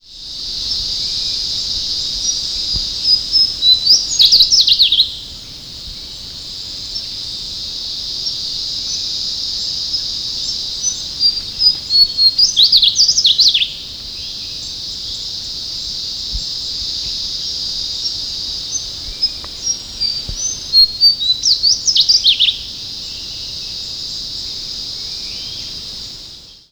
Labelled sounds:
Slaty-bellied Tesia (Tesia olivea)
- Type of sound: song
- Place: Doi Inthanon National Park, Km 34.5 Trail, Thailand
- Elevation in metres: 1600
- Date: 1991-03-21